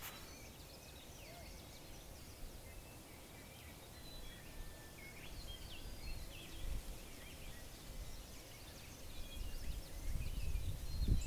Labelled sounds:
Island Thrush (Turdus poliocephalus)
- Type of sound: alarm call, call
- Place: St Thomas Baguio Luzon, Philippines
- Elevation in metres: 2200
- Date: 2018-03-26 05:30